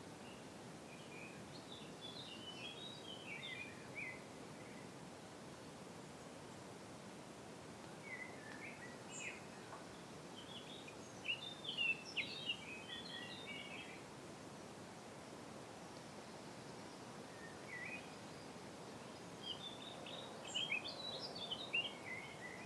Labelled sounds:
Common Chaffinch (Fringilla coelebs)
- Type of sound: call